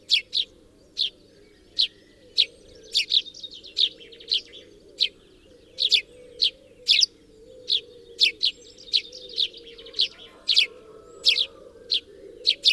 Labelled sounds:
Eurasian Tree Sparrow (Passer montanus)
- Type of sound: call